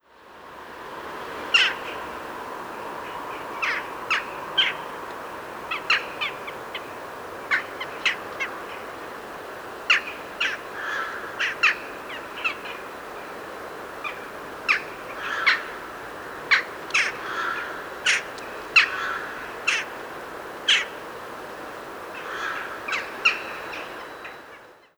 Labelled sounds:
Western Jackdaw (Coloeus monedula)
- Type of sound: call, flight call
- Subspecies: soemmerringii
- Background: Rook (Corvus frugilegus)
- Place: Tartu, Tartu City, Tartu maakond, Estonia
- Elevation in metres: 70
- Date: 2020-11-12 16:00
- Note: Communal calls. HPF NR